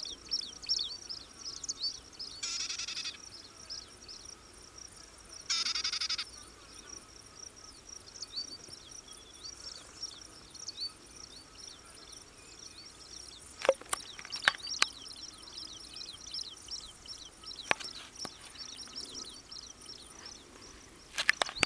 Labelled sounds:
Rufous-fronted Prinia (Prinia buchanani)
- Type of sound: song